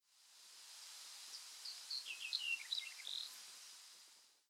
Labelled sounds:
Black-headed Bunting (Emberiza melanocephala)
- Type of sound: song
- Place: Cecima, Provincia di Pavia, Lombardia, Italy
- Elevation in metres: 420
- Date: 2019-06-13 12:44